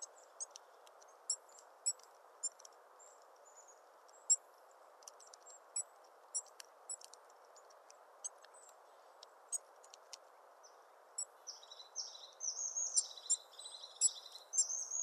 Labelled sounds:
Willow Tit (Poecile montanus)
- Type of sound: call